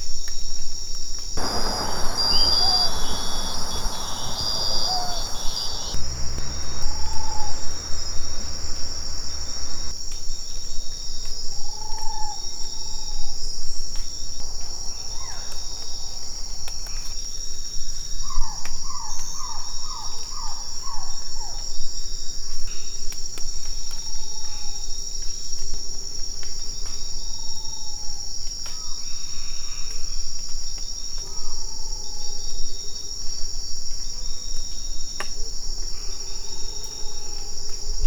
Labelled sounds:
Tropical Screech Owl (Megascops choliba)
- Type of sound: song